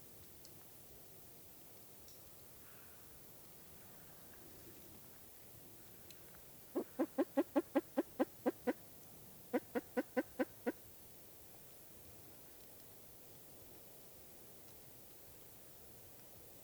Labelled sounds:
Spruce Grouse (Canachites canadensis)
- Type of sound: call